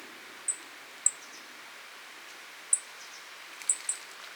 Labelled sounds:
Black-faced Bunting (Emberiza spodocephala)
- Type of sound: call
- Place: Slyudyansky District, Irkutskaya oblast, Russian Federation
- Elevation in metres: 500
- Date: 2019-06-27 05:00